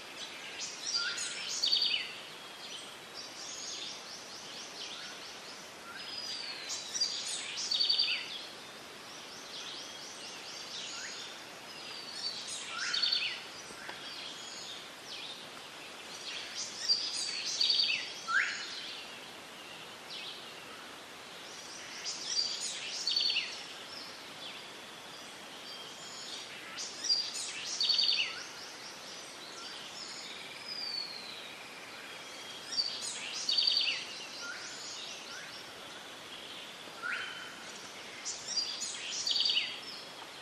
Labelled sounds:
House Wren (Troglodytes aedon)
- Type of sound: song